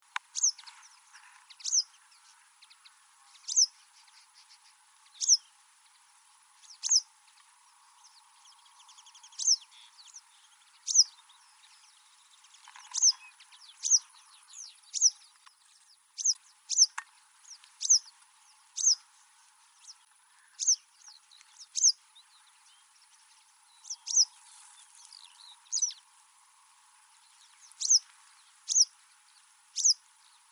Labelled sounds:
Western Yellow Wagtail (Motacilla flava)
- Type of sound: alarm call
- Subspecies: flava
- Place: Staroye Kotyakovo, Batyrevskiy rayon, Chuvash Republic, Russian Federation
- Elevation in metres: 180
- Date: 2014-07-24 07:00